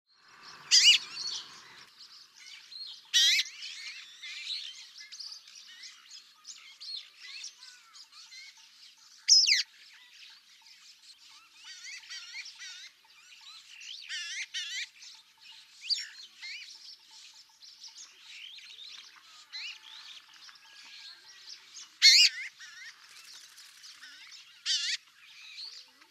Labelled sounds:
Rufous-tailed Weaver (Histurgops ruficauda)
- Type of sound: call
- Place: Tarangire entrance road, Manyara, Tanzania
- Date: 2019-10-29 07:45